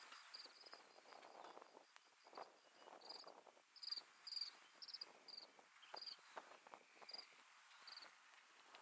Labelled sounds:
Temminck's Stint (Calidris temminckii)
- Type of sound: call, flight call
- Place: Kin, Okinawa, Japan
- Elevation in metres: 10
- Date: 2014-11-09 08:30